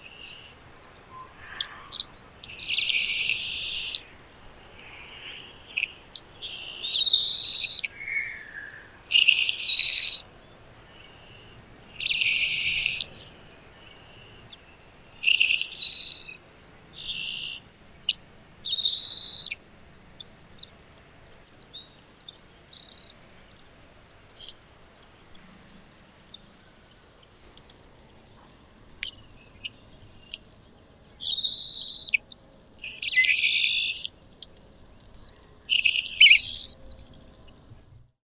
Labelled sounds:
Saltmarsh Sparrow (Ammospiza caudacuta)
- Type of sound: Song